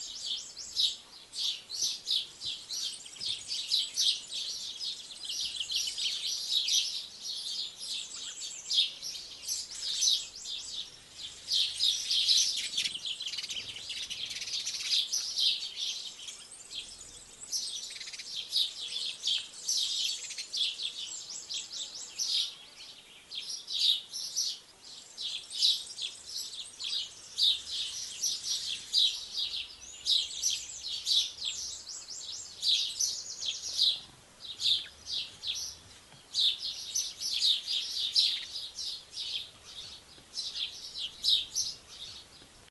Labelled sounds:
House Sparrow (Passer domesticus)